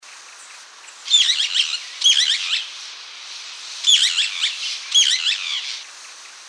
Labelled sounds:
Boat-billed Flycatcher (Megarynchus pitangua)
- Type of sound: song
- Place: Fazenda Pedra Branca, Estação Ecológica de Murici, Murici, Alagoas, Brazil
- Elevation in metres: 420
- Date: 2018-03-03 7:01
- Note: DCB 745-12e